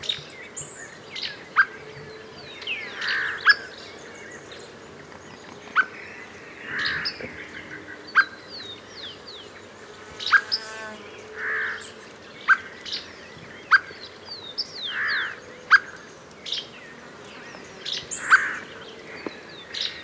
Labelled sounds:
Creamy-bellied Thrush (Turdus amaurochalinus)
- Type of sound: call
- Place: Damião, Paraíba, Brazil
- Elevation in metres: 600
- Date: 2023-03-15 07:30